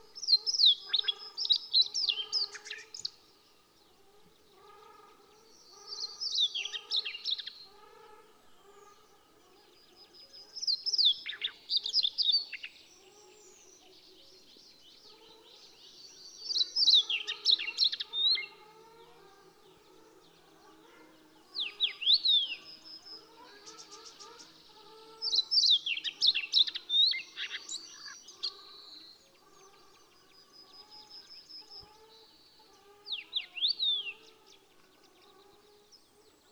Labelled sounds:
Siberian Rubythroat (Calliope calliope)
- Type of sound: song